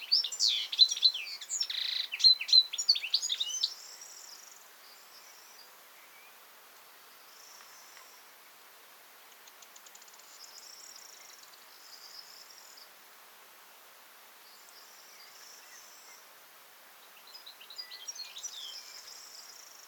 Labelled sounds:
European Goldfinch (Carduelis carduelis)
- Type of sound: song